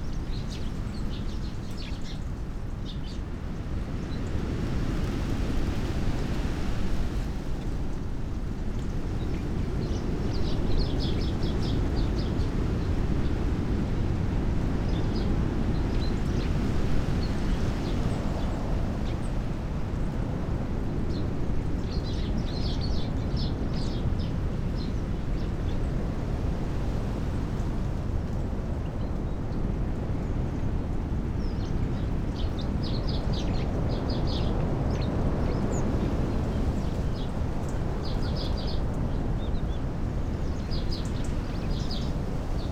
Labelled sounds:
Eurasian Tree Sparrow (Passer montanus)